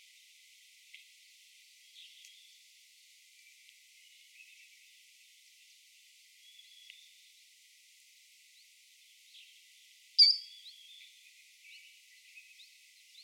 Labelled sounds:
Three-banded Plover (Charadrius tricollaris)
- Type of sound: call